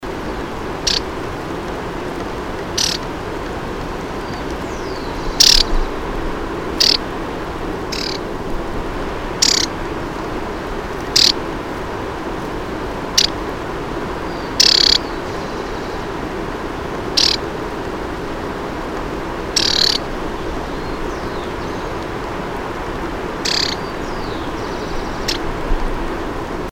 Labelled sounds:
Azara's Spinetail (Synallaxis azarae)
- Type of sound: call
- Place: Acobamba, Huancayo, Peru
- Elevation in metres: 2318
- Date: 2007-05-25